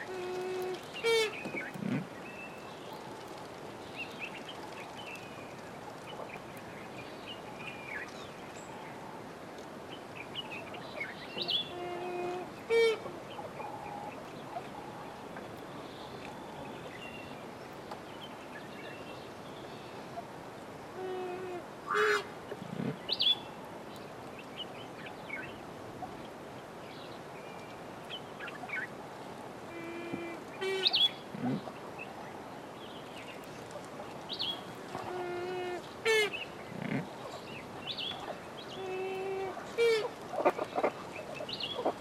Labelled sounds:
African Swamphen (Porphyrio madagascariensis)
- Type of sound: call